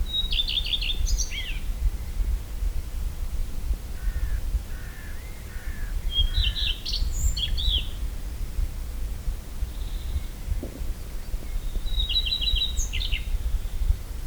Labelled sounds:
Common Redstart (Phoenicurus phoenicurus)
- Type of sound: song